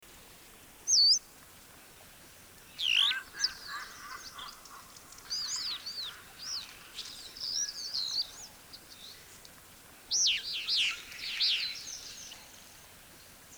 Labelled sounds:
Black Saw-wing (Psalidoprocne pristoptera)
- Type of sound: call
- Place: Harenna Forest, Ethiopia
- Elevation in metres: 2100
- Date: 2015-01-03 10:40
- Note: natural vocalization; various calls from three or four birds flying low through an open area in tall secondary forest